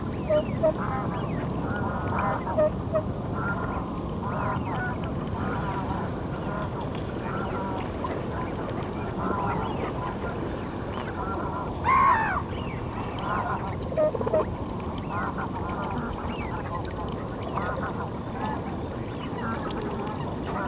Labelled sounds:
Tundra Swan (Cygnus columbianus)
- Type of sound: call, nocturnal flight call, song
- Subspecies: bewickii
- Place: Arrondissement de Sarrebourg-Château-Salins (near Tarquimpol), Moselle, Grand Est, France
- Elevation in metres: 220
- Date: 2023-02-12 07:00